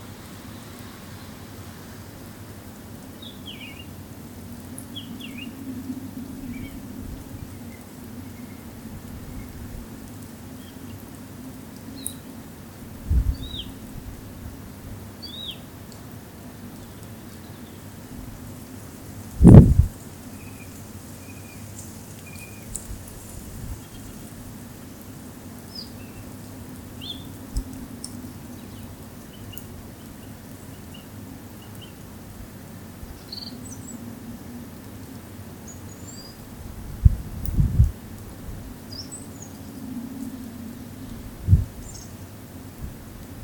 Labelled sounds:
Song Thrush (Turdus philomelos)
- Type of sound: song
- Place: Great Britain (near Scopwick), Lincolnshire, England, United Kingdom
- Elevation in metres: 20
- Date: 2021-01-29 01:12